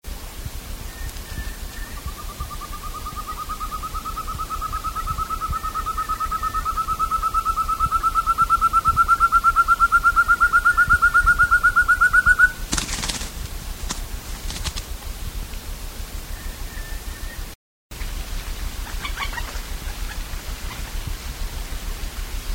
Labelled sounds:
Barred Antthrush (Chamaeza mollissima)
- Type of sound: aggressive interaction
- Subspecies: yungae
- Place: Río Cedruni, Cotapata NP, La Paz 2000 -, Bolivia
- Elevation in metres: 2600
- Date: 1999-09-22 8:50